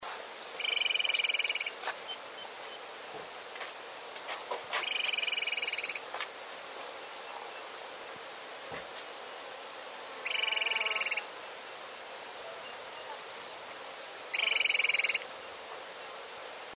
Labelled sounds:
Brown-rumped Tapaculo (Scytalopus latebricola)
- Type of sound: call
- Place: Colombia RNA El Dorado, Sierra de Santa Marta, Magdalena, Colombia
- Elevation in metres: 2450
- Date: 2007-02-09 09:14